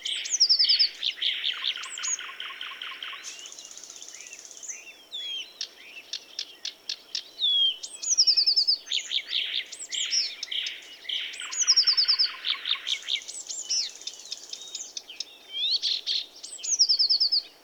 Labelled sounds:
Blyth's Reed Warbler (Acrocephalus dumetorum)